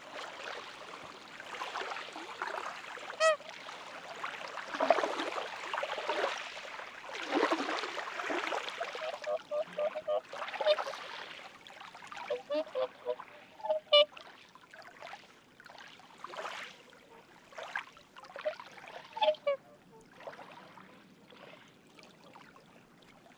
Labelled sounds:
Whooper Swan (Cygnus cygnus)
- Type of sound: call